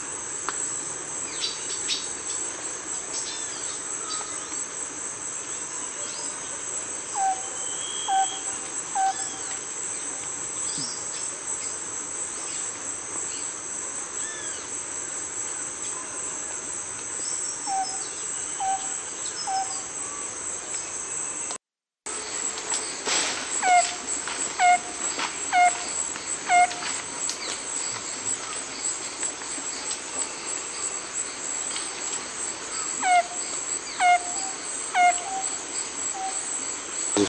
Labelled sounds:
Amazonian Antpitta (Hylopezus berlepschi)
- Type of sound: song